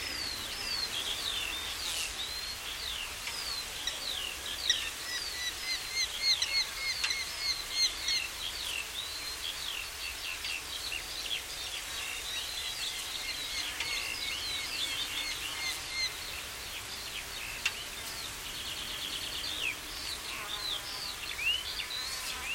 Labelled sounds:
Eurasian Hobby (Falco subbuteo)
- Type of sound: call, song
- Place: Trögden, Uppsala län, Sweden
- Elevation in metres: 10
- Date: 2017-06-14 11:00
- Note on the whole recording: Some falcon, I guess, but which one? Same bird as the one in XC375425 *Manually calculated